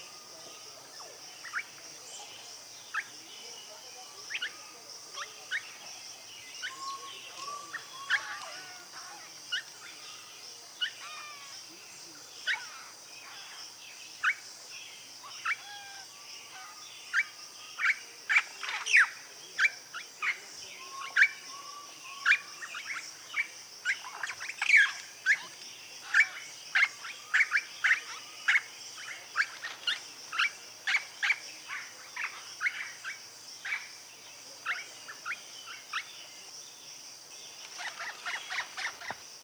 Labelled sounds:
Russet-backed Oropendola (Psarocolius angustifrons)
- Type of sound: call